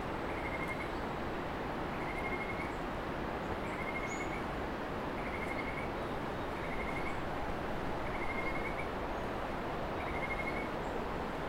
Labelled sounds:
Spillmann's Tapaculo (Scytalopus spillmanni)